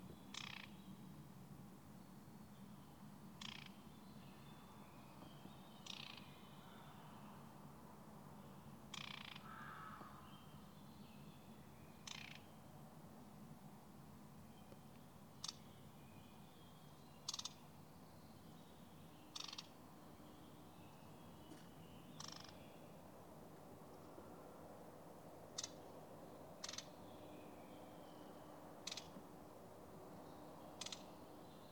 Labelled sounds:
Eurasian Reed Warbler (Acrocephalus scirpaceus)
- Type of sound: call
- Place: Stora Holmsjön, Borlänge, Sweden
- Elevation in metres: 110
- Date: 2014-07-17 03:21
- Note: Calls from a bird in a bush close to the water